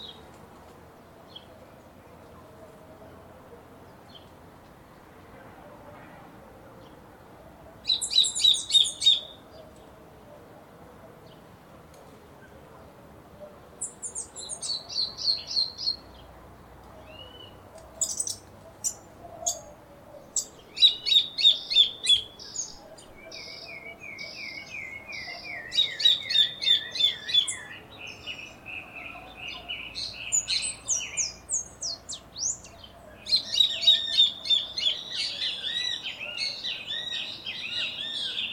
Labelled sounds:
Orange-eyed Thornbird (Phacellodomus erythrophthalmus)
- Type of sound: song